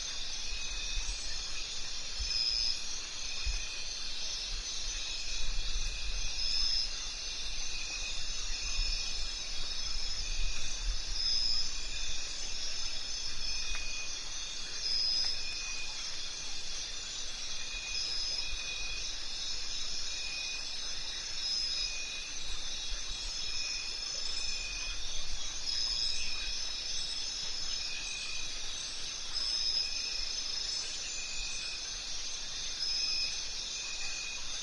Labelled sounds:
Tawny-bellied Screech Owl (Megascops watsonii)
- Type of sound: song